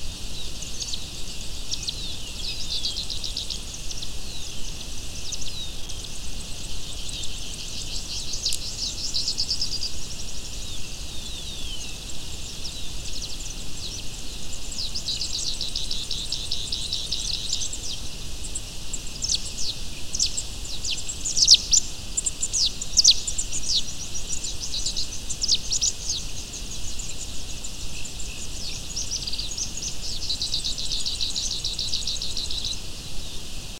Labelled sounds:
Grassland Yellow Finch (Sicalis luteola)
- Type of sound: song